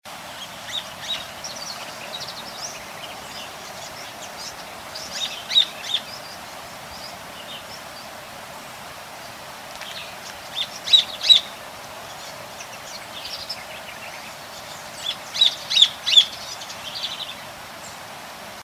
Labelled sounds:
Orange-eyed Thornbird (Phacellodomus erythrophthalmus)
- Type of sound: song
- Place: Praia do Félix, Ubatuba, São Paulo, Brazil
- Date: 2004-02-18